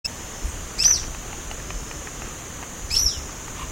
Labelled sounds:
Social Flycatcher (Myiozetetes similis)
- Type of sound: song
- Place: Viçosa, Minas Gerais, Brazil
- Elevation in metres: 800
- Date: 2011-04-15 10:30